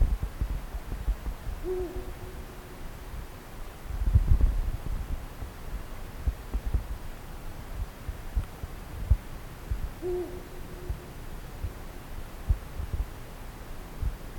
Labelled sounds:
Eurasian Eagle-Owl (Bubo bubo)